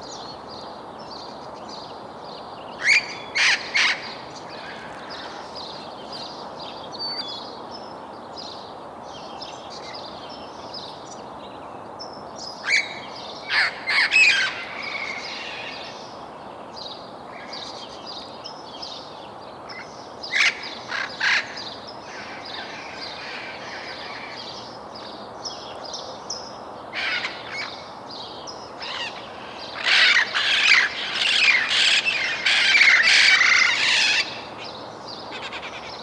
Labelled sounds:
Red-crowned Amazon (Amazona viridigenalis)
- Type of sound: call